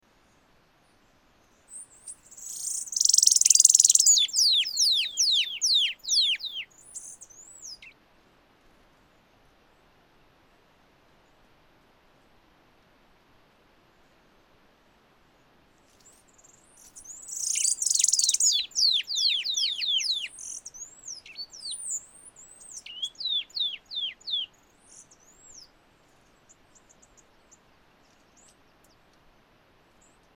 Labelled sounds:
Slaty Brushfinch (Atlapetes schistaceus)
- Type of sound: call
- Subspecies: taczanowskii
- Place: Puente Carrizales area, Satipo Road, Junin, Peru
- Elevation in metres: 3300
- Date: 2011-10-01 07:20
- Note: natural vocalization; pair excitement calls from two in a group of six